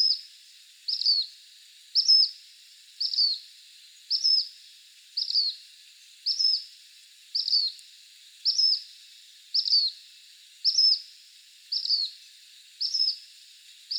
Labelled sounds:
Black Phoebe (Sayornis nigricans)
- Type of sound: dawn song